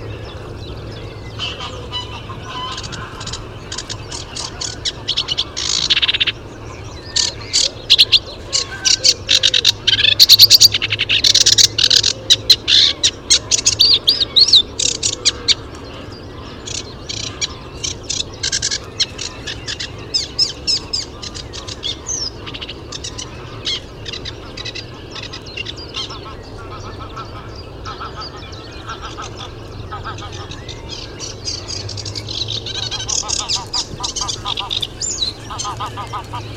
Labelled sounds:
Sedge Warbler (Acrocephalus schoenobaenus)
- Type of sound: song